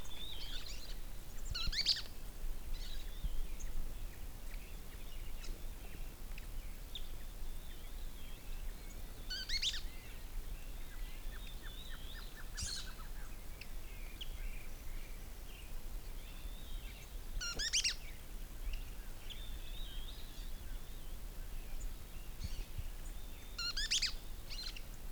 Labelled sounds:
Mouse-colored Tyrannulet (Phaeomyias murina)
- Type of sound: song
- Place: Itinga, Minas Gerais, Brazil
- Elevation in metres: 400
- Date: 2022-10-25 07:31